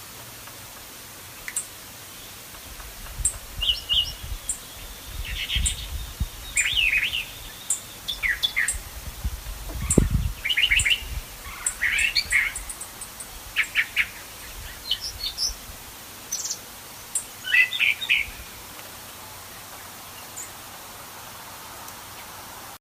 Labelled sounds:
Brown Thrasher (Toxostoma rufum)
- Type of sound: song